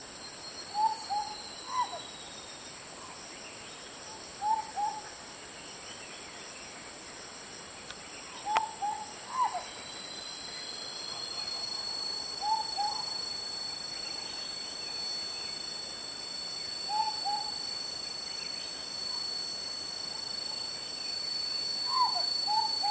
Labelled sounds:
Large Scimitar Babbler (Erythrogenys hypoleucos)
- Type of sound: call
- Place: Bazarghat F.V., Karimganj, Assam, India
- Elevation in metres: 50
- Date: 2016-06-05 08:00
- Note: Heard down a ravine on the edges of a forest track. ID confirmed by Marc Anderson